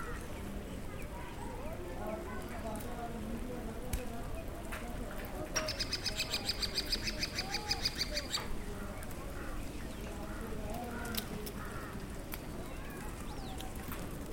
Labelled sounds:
Brown-fronted Woodpecker (Dendrocoptes auriceps)
- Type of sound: call